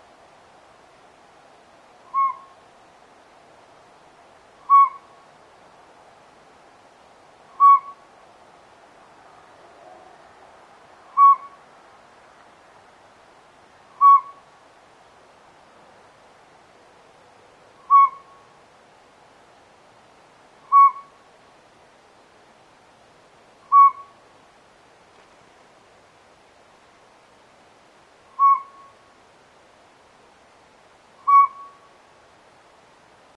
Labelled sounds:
Northern Pygmy Owl (Glaucidium californicum)
- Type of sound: call